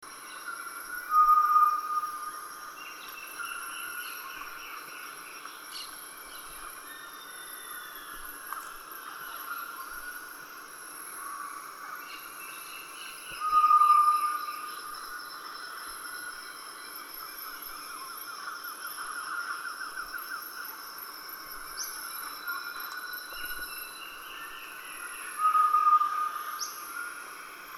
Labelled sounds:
Grey Tinamou (Tinamus tao)
- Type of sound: song
- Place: Purus River, Boca do Acre, State of Amazonas, Brazil
- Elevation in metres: 150
- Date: 2017-07-26 07:00
- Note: FCF02261 - Fonoteca Casa da Floresta